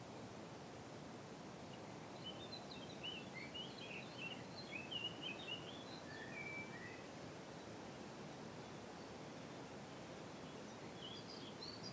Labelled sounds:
Eurasian Blackcap (Sylvia atricapilla)
- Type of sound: call, song, subsong
- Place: Bobingen / Schwettinger -in Bayern, Germany
- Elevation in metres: 516
- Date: 2019-06-02 16:00